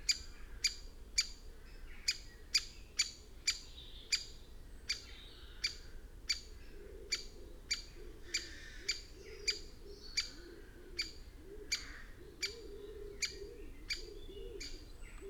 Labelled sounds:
Great Spotted Woodpecker (Dendrocopos major)